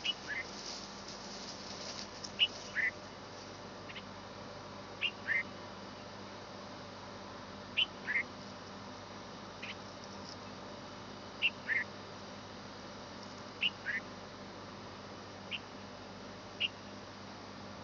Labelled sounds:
Red-vented Bulbul (Pycnonotus cafer)